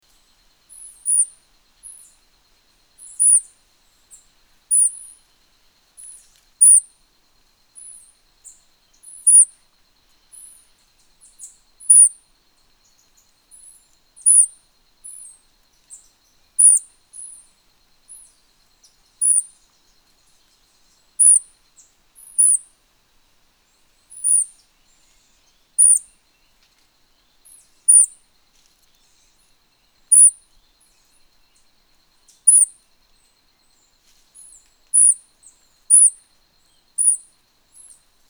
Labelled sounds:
Black-and-gold Tanager (Bangsia melanochlamys)
- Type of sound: begging call
- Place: RNA Las Tangaras, Choco, Colombia
- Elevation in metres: 1800
- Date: 2011-06-26 07:00
- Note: natural vocalization; begging calls from one of two older juvenile birds